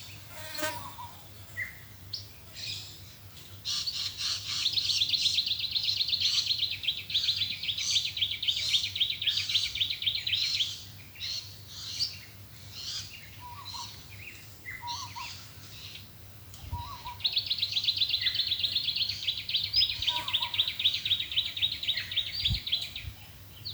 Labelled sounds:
White-winged Triller (Lalage tricolor)
- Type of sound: song